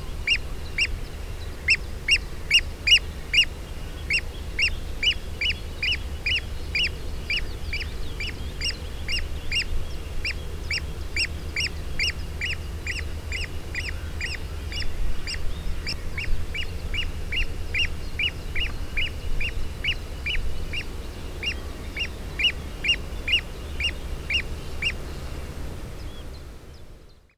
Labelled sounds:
Eurasian Oystercatcher (Haematopus ostralegus)